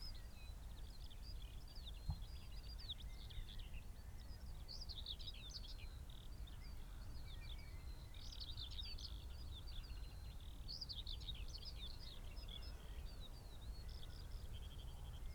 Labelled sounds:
Common Whitethroat (Curruca communis)
- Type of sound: song